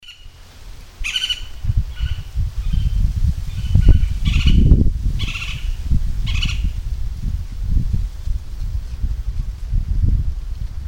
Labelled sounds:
Velasquez's Woodpecker (Melanerpes santacruzi)
- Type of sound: call, song
- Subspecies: canescens
- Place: Marble Hill Farms, Jose Santos Guardiola, Bay Islands (Roatán), Honduras
- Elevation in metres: 20
- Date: 2014-06-09 06:00
- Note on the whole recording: "Cheje" calls begin at 0:56